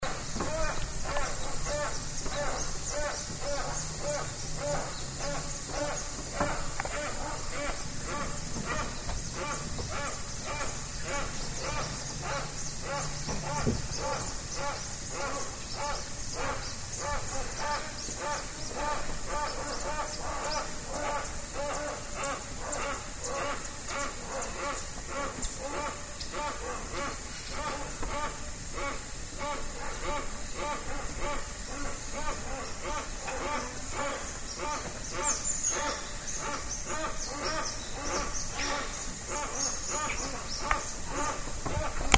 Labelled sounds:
Knobbed Hornbill (Rhyticeros cassidix)
- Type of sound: call
- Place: Pulau Batudaka, Togian Islands, nr Unauna, Indonesia
- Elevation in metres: 80
- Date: 2011-06-22 15:30